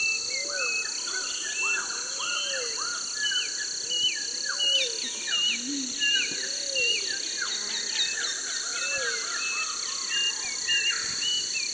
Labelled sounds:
Brush Cuckoo (Cacomantis variolosus)
- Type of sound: song